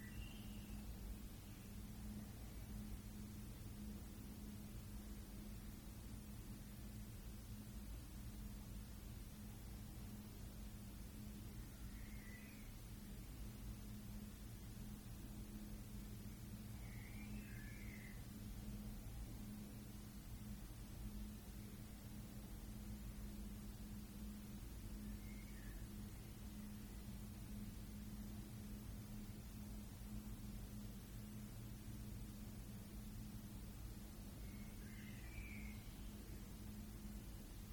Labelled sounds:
Common Blackbird (Turdus merula)
- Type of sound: song